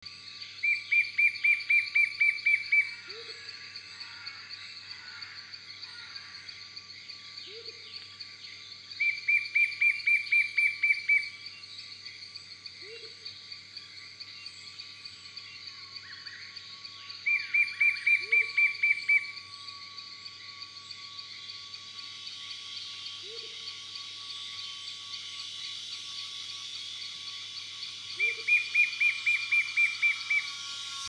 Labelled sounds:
East Amazonian Fire-eye (Pyriglena leuconota)
- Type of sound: song
- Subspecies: leuconota
- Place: Paragominas, Paragominas, Pará, Brazil
- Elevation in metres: 80
- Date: 2019-01-23 06:30
- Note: FCF 2577